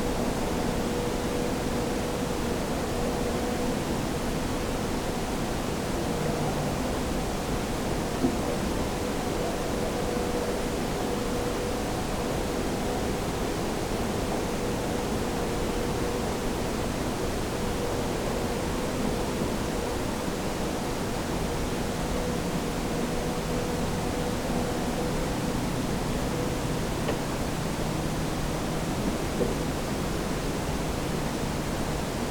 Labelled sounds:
Ural Owl (Strix uralensis)
- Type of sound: song